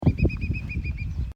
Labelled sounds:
Hudsonian Whimbrel (Numenius hudsonicus)
- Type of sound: alarm call, flight call
- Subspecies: hudsonicus
- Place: Tenerife (near Buenavista del Norte), Santa Cruz de Tenerife, Canarias, Spain
- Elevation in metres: 60
- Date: 2021-04-09 05:30
- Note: First "fully documented" record for the Canary Islands. Bird photographed by Dr. E. Garcia-del-Rey on the 17 March 2021. See Macaronesian Birds App